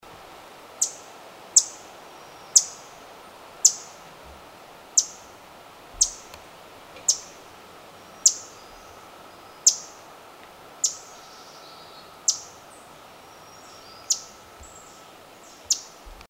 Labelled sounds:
Worm-eating Warbler (Helmitheros vermivorum)
- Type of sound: call
- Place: United States Schoolhouse Gap Trail, Great Smoky Mountains National Park, Tennessee, United States
- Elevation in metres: 500
- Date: 2012-05-02